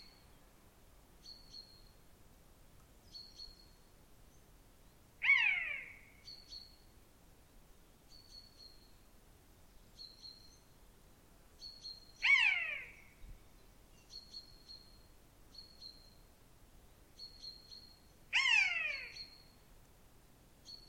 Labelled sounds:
Common Buzzard (Buteo buteo)